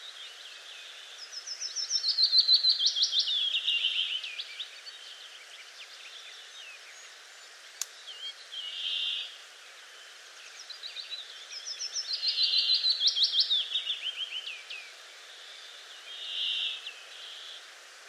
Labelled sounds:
Willow Warbler (Phylloscopus trochilus)
- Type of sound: song
- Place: Dividal, Målselv, Troms, Norway
- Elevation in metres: 420
- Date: 2014-06-22 06:00